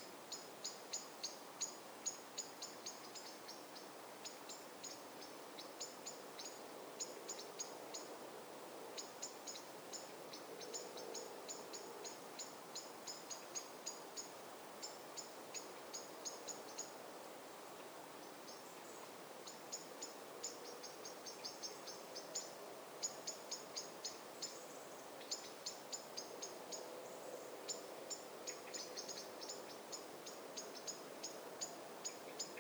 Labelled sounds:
Common Blackbird (Turdus merula)